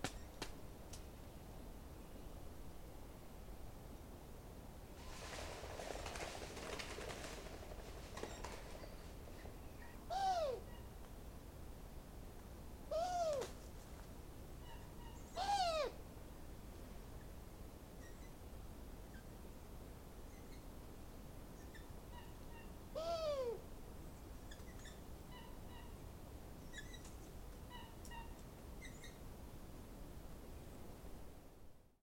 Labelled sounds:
Long-eared Owl (Asio otus)
- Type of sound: call